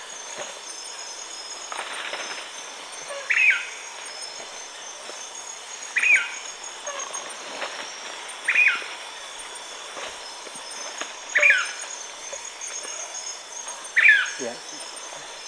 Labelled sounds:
Wallace's Owlet-nightjar (Aegotheles wallacii)
- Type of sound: call